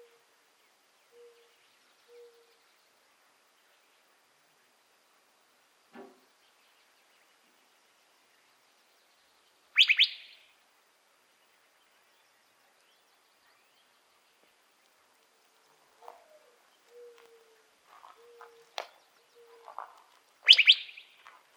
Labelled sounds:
Curve-billed Thrasher (Toxostoma curvirostre)
- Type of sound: call